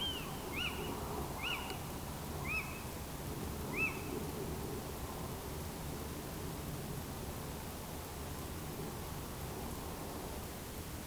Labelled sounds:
Little Owl (Athene noctua)